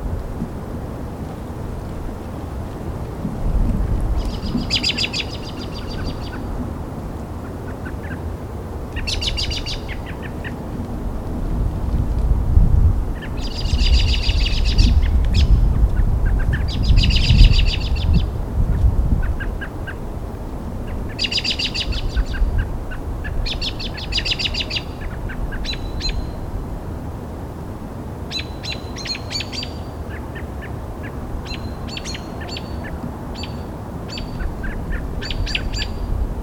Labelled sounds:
American Robin (Turdus migratorius)
- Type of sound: call